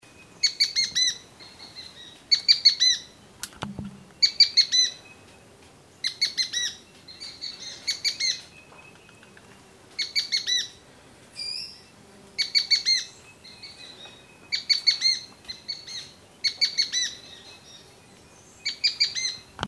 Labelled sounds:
Rusty-headed Spinetail (Synallaxis fuscorufa)
- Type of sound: song
- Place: San Lorenzo, Sierra Nevada de Santa Marta, Colombia
- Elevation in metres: 2400
- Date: 2014-04-20 07:00